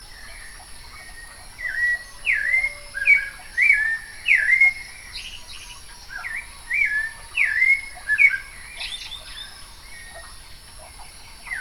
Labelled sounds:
Spectacled Thrush (Turdus nudigenis)
- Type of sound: song
- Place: Casa Maria, Carabobo, Venezuela
- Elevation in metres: 700
- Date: 2003-07-22 05:45
- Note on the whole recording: ID certainty 80%. (Archiv. tape 171 side A track 2 seq. A)